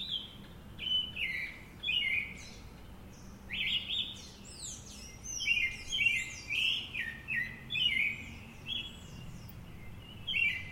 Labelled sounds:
Black-billed Thrush (Turdus ignobilis)
- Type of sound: dawn song